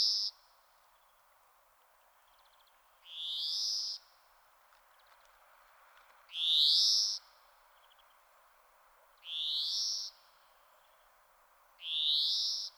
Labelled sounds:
European Greenfinch (Chloris chloris)
- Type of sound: song